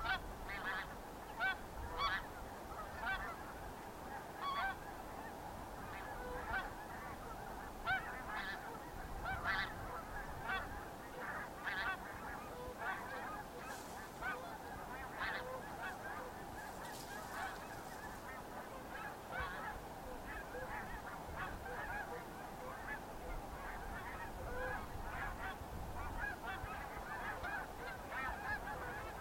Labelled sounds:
Snow Goose (Anser caerulescens)
- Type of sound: flight call